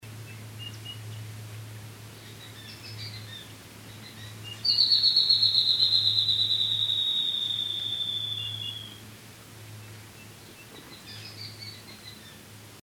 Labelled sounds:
Sierra Nevada Antpitta (Grallaria spatiator)
- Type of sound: song
- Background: Synallaxis fuscorufa (song)
- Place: Magdalena: San Lorenzo ridge, Sierra Nevada de Santa Marta, Colombia
- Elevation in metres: 2580
- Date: 2007-02-04 07:00
- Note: Humid forest. Krabbe (2008) cut 4. Tape reference: B 449